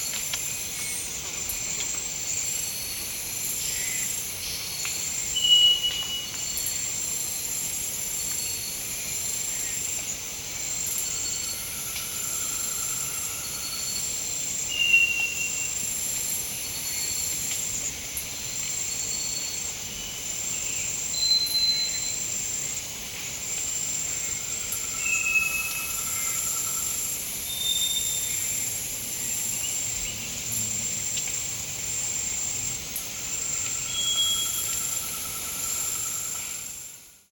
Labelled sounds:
Southern Nightingale-Wren (Microcerculus marginatus)
- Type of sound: song